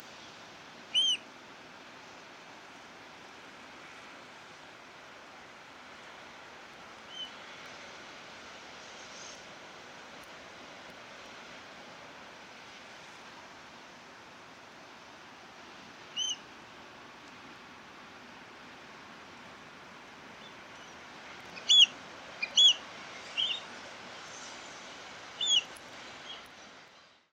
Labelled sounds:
Eurasian Oystercatcher (Haematopus ostralegus)
- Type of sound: call
- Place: Litoral de Vila Praia de Âncora, Caminha, Viana do Castelo, Portugal
- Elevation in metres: 10
- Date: 2023-12-16 13:19